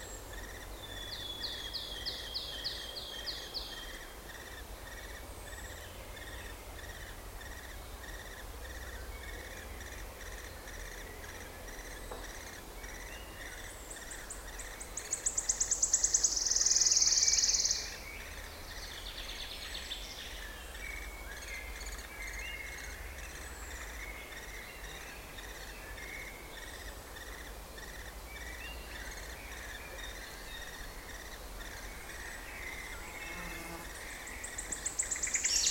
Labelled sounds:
Wood Warbler (Phylloscopus sibilatrix)
- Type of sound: song